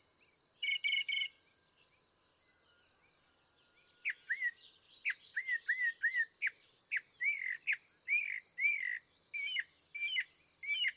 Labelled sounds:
Northern Mockingbird (Mimus polyglottos)